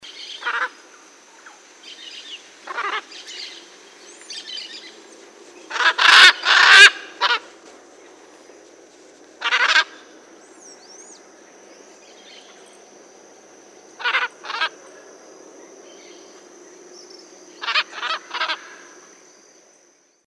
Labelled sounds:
Blue-and-yellow Macaw (Ara ararauna)
- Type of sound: flight call
- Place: Vila Bela da Santíssima Trindade, MG. Fazenda Boa Esperança, Brazil
- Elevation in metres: 200
- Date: 2003-03-23 07:05
- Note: Forest fragment and pasture. Two birds